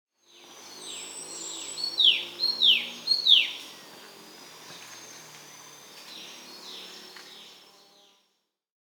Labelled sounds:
Buff-breasted Babbler (Pellorneum tickelli)
- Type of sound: song
- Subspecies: tickelli
- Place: Fraser's Hill, Pahang, Malaysia
- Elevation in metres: 1200
- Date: 2019-09-12 08:30